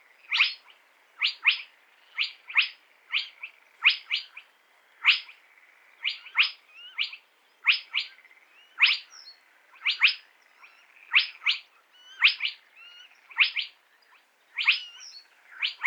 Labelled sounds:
Spotted Crake (Porzana porzana)
- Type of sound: song